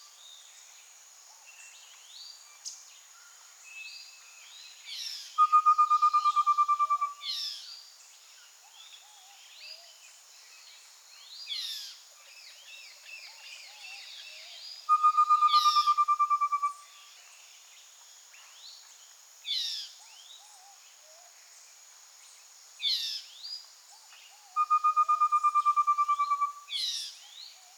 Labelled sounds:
Amazonian Pygmy Owl (Glaucidium hardyi)
- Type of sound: song